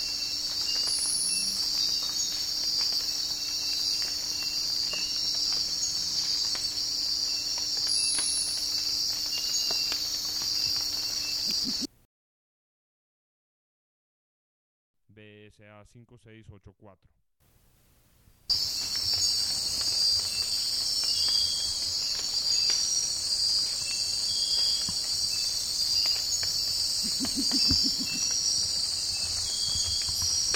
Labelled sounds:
Spectacled Owl (Pulsatrix perspicillata)